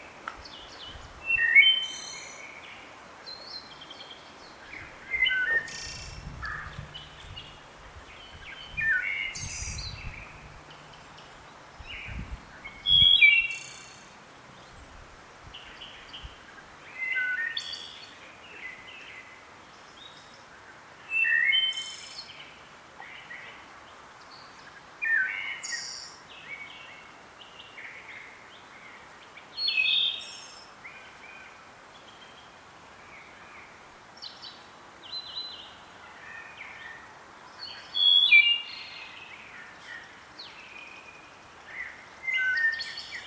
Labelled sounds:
Wood Thrush (Hylocichla mustelina)
- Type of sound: song